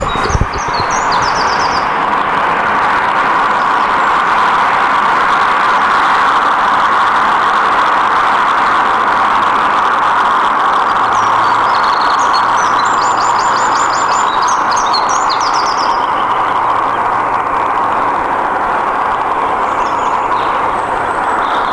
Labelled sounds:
Eurasian Wren (Troglodytes troglodytes)
- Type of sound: song
- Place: Obbola, Umeå, Västerbottens län, Sweden
- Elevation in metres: 10
- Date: 2019-06-11 00:30
- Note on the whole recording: Whats this? Some warbler of some kind, but which one?